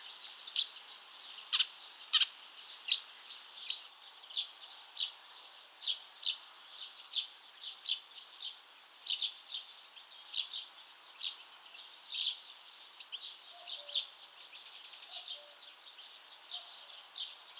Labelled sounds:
Eurasian Tree Sparrow (Passer montanus)
- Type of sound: alarm call, call, flight call
- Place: Aljarafe (near Aznalcázar), Sevilla, Andalucía, Spain
- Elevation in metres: 30
- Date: 2018-05-27 11:00